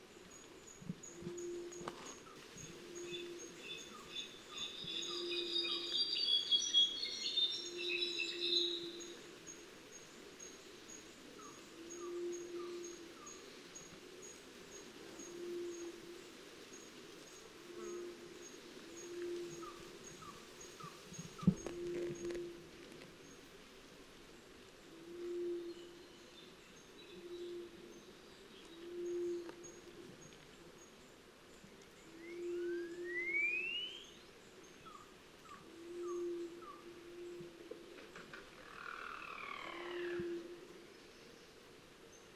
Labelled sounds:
Highland Guan (Penelopina nigra)